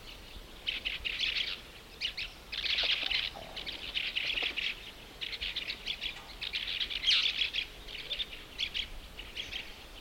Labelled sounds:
South African Cliff Swallow (Petrochelidon spilodera)
- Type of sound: call